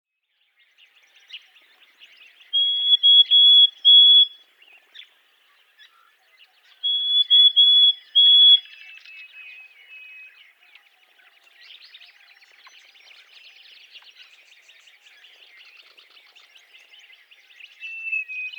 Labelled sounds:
Pied Honeyeater (Certhionyx variegatus)
- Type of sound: song
- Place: White Cliffs, Central Darling Shire Council, New South Wales, Australia
- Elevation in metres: 160
- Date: 2020-08-24 07:00